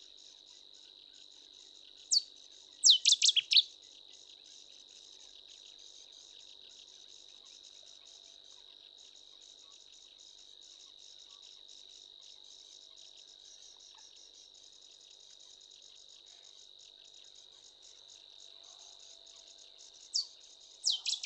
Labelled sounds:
Cetti's Warbler (Cettia cetti)
- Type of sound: song